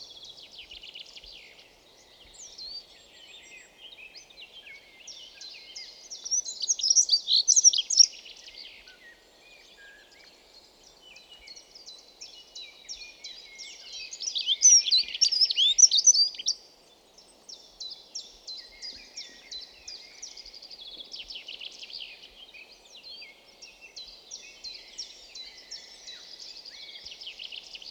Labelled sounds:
Dunnock (Prunella modularis)
- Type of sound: song